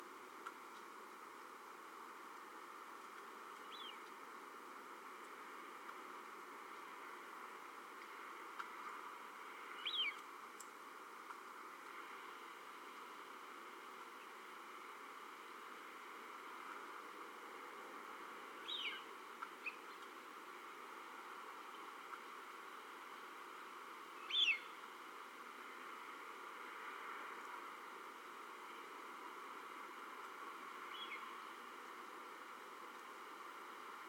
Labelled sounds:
Eurasian Wigeon (Mareca penelope)
- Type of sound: nocturnal flight call
- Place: Coulaines, Sarthe, Pays de la Loire, France
- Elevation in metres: 50
- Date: 2022-03-14 21:30